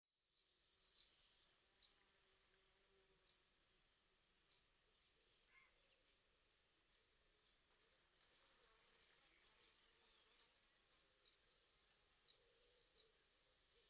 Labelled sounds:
Common Blackbird (Turdus merula)
- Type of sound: alarm call, seee
- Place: Hornö, Mörkö, Södermanland, Sweden
- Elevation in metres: 20
- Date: 2023-07-09 08:09